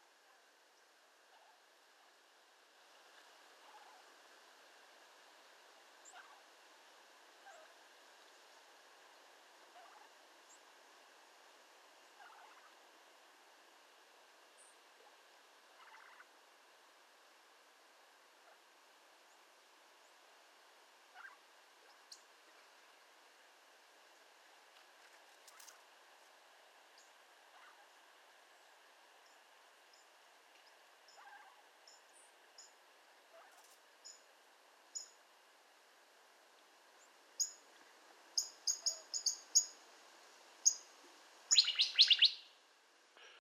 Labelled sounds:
Curve-billed Thrasher (Toxostoma curvirostre)
- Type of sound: dawn calling